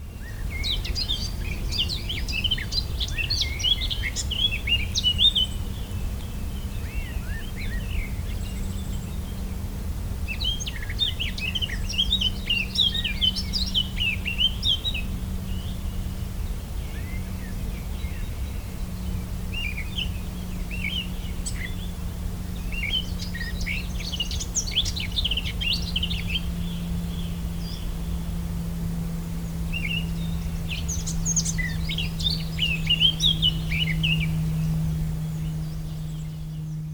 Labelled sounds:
Eurasian Blackcap (Sylvia atricapilla)
- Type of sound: song
- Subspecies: atricapilla
- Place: Carrière de Crozet, Ain, France
- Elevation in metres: 650
- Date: 2013-04-15 09:15